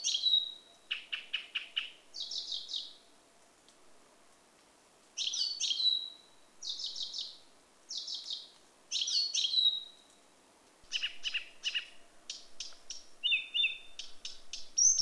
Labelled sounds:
Blyth's Reed Warbler (Acrocephalus dumetorum)